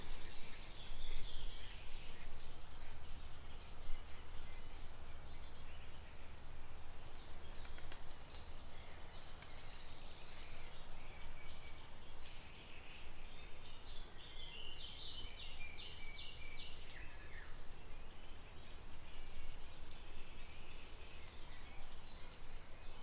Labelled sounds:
Semicollared Flycatcher (Ficedula semitorquata)
- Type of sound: call, song
- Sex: male
- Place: Tiebelmündung, Steindorf am Ossiacher See, Feldkirchen, Kärnten, Austria
- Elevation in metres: 500
- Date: 2021-05-13 07:30
- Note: 2nd cy male, 2nd record for Austria